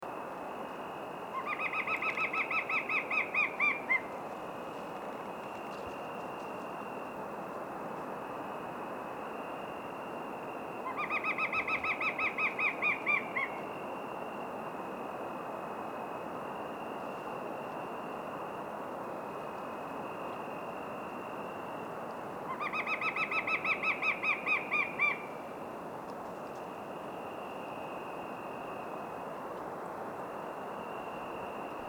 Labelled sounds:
Koepcke's Screech Owl (Megascops koepckeae)
- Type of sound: song
- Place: road to Mollepata, Anta Province, Cusco, Peru
- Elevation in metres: 2316
- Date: 2014-08-24 18:37